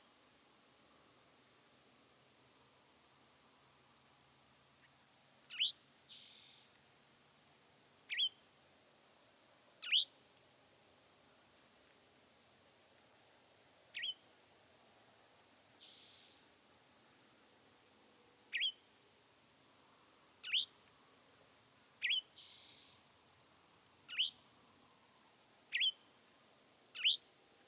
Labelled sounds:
Grey Vireo (Vireo vicinior)